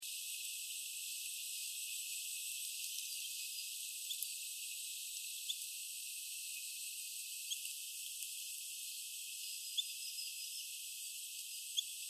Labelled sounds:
Little Grebe (Tachybaptus ruficollis)
- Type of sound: call
- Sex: male
- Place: Kalapet, Villupuram, Tamil Nadu, India
- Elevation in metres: 30
- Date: 2014-09-08 17:30